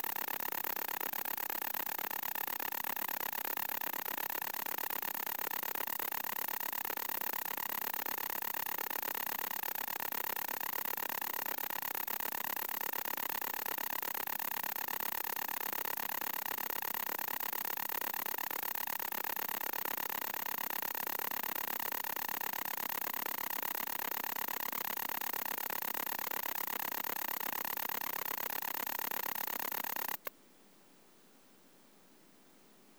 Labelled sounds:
Anelytra tristellata
- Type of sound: calling song